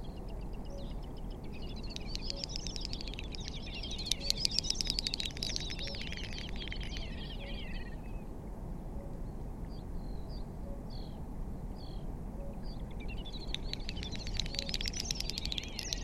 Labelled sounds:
Great Snipe (Gallinago media)